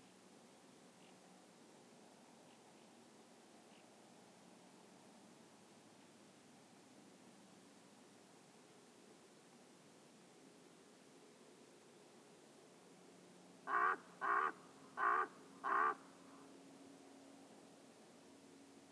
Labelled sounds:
Brown-necked Raven (Corvus ruficollis)
- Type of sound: call